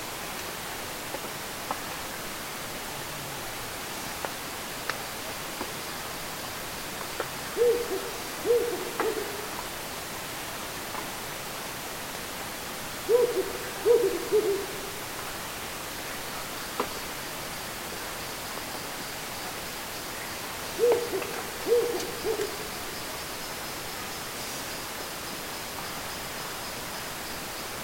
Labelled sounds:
African Wood Owl (Strix woodfordii)
- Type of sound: call